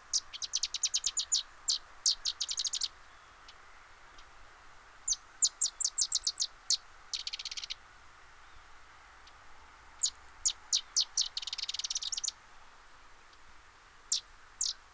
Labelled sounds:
Sedge Wren (Cistothorus stellaris)
- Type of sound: subsong